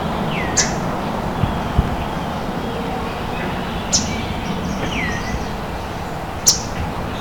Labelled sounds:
American Yellow Warbler (Setophaga aestiva)
- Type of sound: call
- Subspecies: aestiva
- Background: Veery (Catharus fuscescens)
- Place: Michigan, Waterloo SRA, United States
- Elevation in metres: 280
- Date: 2007-07-06